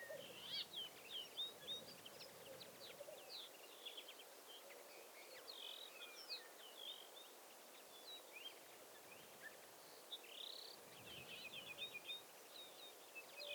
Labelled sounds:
Black Grouse (Lyrurus tetrix)
- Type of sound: song